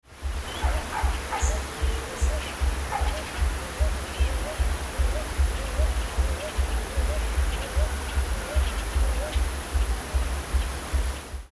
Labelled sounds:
Ruddy Ground Dove (Columbina talpacoti)
- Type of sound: Song
- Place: Lamanai Outpost Lodge, Belize
- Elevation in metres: 20
- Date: 2011-03-26
- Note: Dog barking at beginning of cut